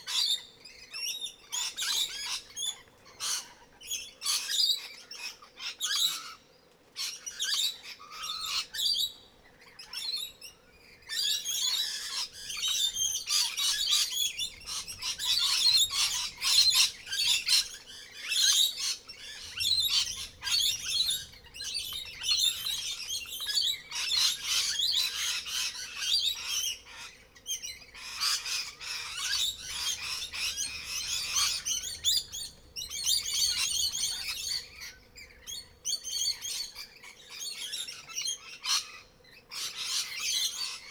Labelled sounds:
Rainbow Lorikeet (Trichoglossus moluccanus)